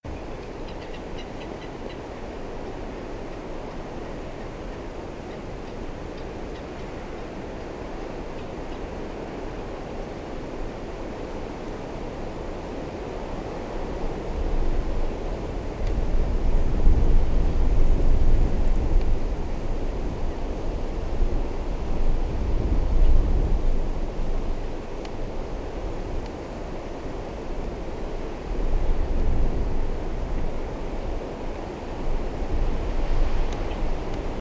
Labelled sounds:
Gyrfalcon (Falco rusticolus)
- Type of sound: song
- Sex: female, male
- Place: Unspecified, Sweden
- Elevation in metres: 700
- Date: 1900-01-01 09:31
- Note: One individual seen flying and resting, the other just heard. Presumably a male and a female